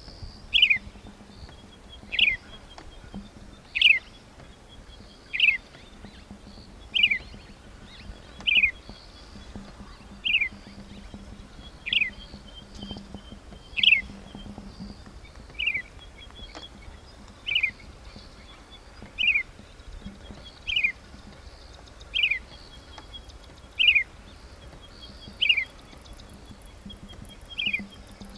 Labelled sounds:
Eastern Clapper Lark (Mirafra fasciolata)
- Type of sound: call